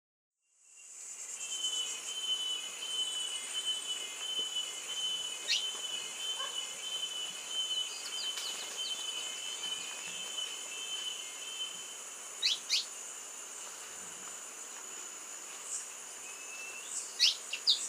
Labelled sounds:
Yellow-tufted Dacnis (Dacnis egregia)
- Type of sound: call
- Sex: female, male
- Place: Reserva Natural la Primavera, Ibagué, Tolima, Colombia
- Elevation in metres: 1100
- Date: 2017-06-09 11:45
- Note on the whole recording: Reclamos de macho y hembra en forrajeo, consumo de insectos. Grabación hecha en el marco del Proyecto "Estudio técnico y participativo de la biodiversidad aviar del municipio de Ibagué – Tolima, como estrategia para la consolidación del ecoturismo de aves, la conservación de sus hábitats y el desarrollo de procesos de educación ambiental" Universidad de Ibagué - Rednatur - Colciencias